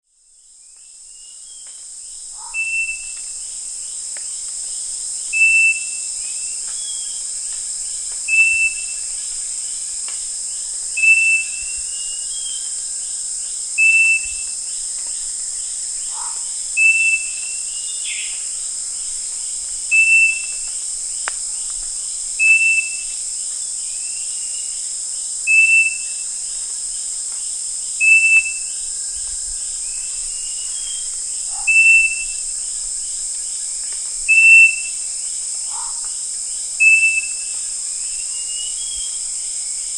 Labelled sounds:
Short-tailed Scimitar Babbler (Napothera danjoui)
- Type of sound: song
- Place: Bach Ma, Vietnam
- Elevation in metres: 800